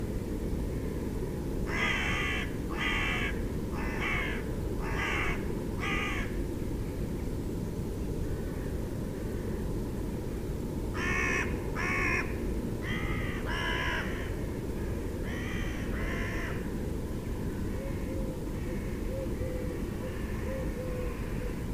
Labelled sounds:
Carrion Crow (Corvus corone)
- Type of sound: call
- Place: Roosendaal, Roosendaal, Noord-Brabant, Netherlands
- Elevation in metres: 10
- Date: 2020-09-12 07:12